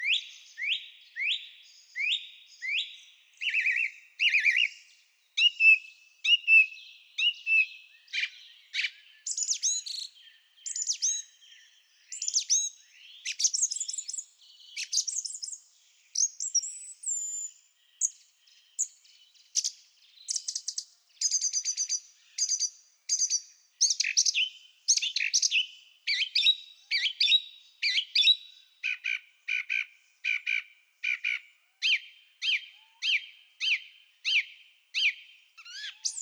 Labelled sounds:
Song Thrush (Turdus philomelos)
- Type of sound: song
- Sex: male
- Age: adult
- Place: Arrondissement de Bernay (near La Haye-Aubrée), Eure, Normandie, France
- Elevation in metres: 130
- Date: 2022-04-13 21:30
- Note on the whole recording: La Haye-Aubrée (27)